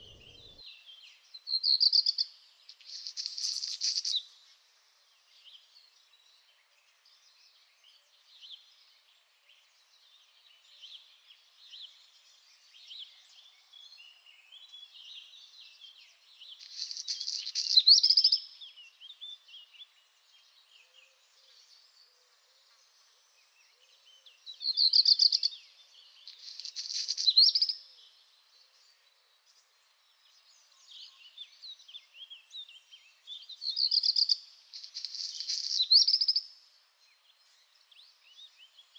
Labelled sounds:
Black Redstart (Phoenicurus ochruros)
- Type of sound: song
- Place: Arrondissement du Blanc (near Mézières-en-Brenne), Indre, Centre-Val de Loire, site de Bellebouche, France
- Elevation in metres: 110
- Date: 2021-06-16 06:38